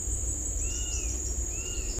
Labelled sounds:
Banded Woodpecker (Chrysophlegma miniaceum)
- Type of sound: call
- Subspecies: malaccense
- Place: MJC Forest, Bahagian Kuching, Sarawak, Malaysia
- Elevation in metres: 10
- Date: 2020-12-16 08:43